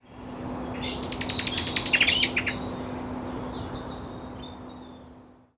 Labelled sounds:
Common Blackbird (Turdus merula)
- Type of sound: alarm call, flight call
- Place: Miners' Welfare Park, Bedworth, Warwickshire, England, United Kingdom
- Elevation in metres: 90
- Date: 2021-03-15 16:33